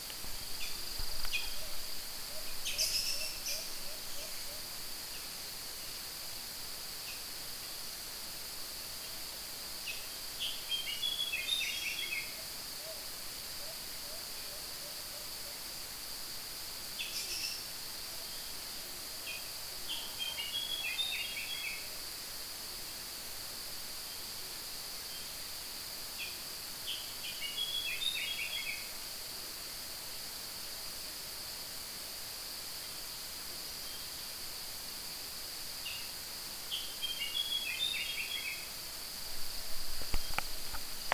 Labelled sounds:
Visayan Bulbul (Hypsipetes guimarasensis)
- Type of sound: song
- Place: Twin Lakes Negros, Philippines
- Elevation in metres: 900
- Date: 2019-04-27 08:00